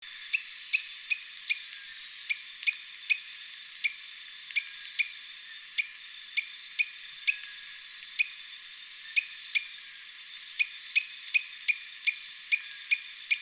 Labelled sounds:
Eared Pygmy Tyrant (Myiornis auricularis)
- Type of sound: song
- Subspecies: auricularis
- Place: São Miguel Arcanjo, São Paulo, Brazil
- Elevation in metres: 800
- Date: 2017-10-25 07:00